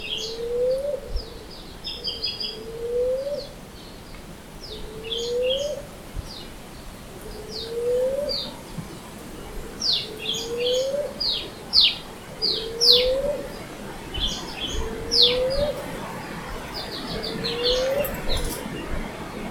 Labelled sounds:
Tanna Fruit Dove (Ptilinopus tannensis)
- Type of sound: call
- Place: Nusemetu conservation area, Vanuatu
- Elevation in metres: 240
- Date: 2020-09-20 09:30